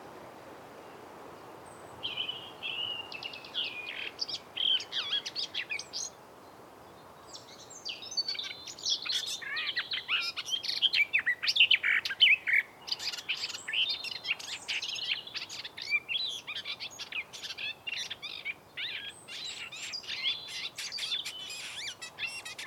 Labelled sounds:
Garden Warbler (Sylvia borin)
- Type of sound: song